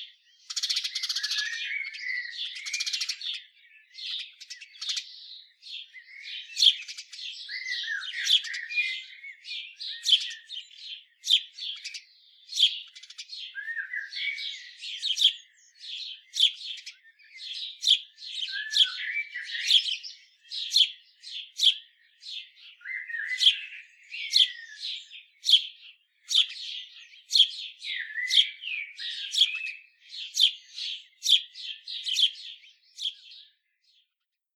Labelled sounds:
House Sparrow (Passer domesticus)
- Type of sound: song